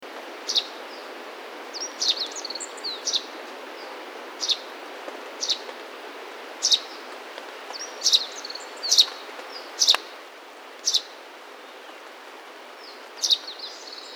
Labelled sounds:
White Wagtail (Motacilla alba)
- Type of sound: call
- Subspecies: lugens
- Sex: male
- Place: Chubetsu Lake, Biei, Hokkaido Prefecture, Japan
- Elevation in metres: 420
- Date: 2013-06-21 18:09
- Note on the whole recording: Two cuts spliced together